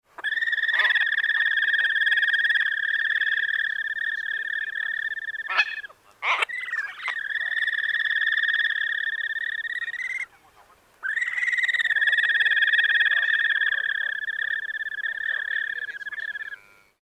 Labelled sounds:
Red-tailed Tropicbird (Phaethon rubricauda)
- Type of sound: call
- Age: nestling
- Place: Nosy Ve, Madagascar
- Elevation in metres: 0
- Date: 2019-08-06
- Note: pullus